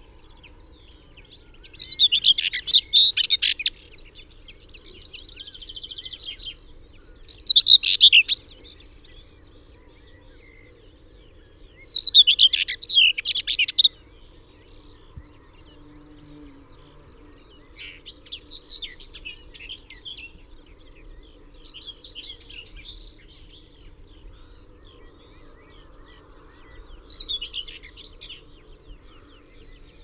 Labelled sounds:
Common Whitethroat (Curruca communis)
- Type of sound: call